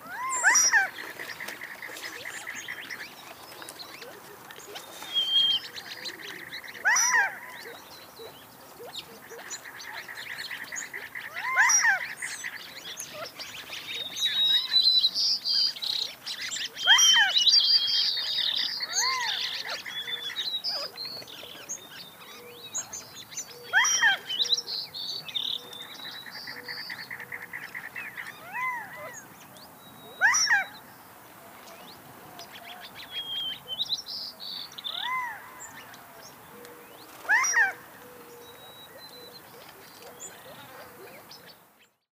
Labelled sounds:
Gambel's Quail (Callipepla gambelii)
- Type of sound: call